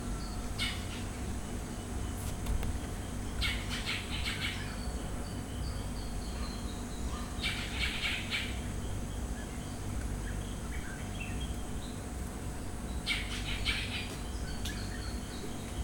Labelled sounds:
Yellow-throated Leaflove (Atimastillas flavicollis)
- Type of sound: song
- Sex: male
- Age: adult
- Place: Mangrove adyacent to the hotel, Hotel Gites de Kribi, Cameroon
- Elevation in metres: 10
- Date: 2019-03-20 08:00
- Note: Probaly same group but no sure